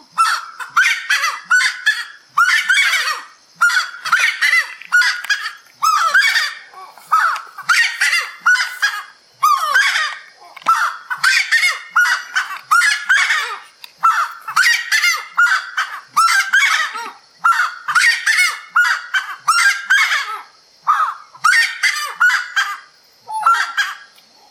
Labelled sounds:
Giant Wood Rail (Aramides ypecaha)